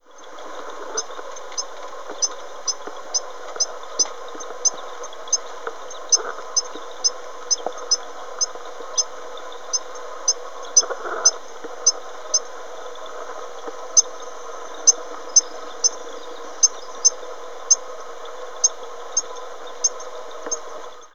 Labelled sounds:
Broad-tailed Grassbird (Schoenicola platyurus)
- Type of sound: threat
- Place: Ponmudi, Thiruvananthapuram, India
- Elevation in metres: 1050
- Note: Ponmudi, Thiruvananthapuram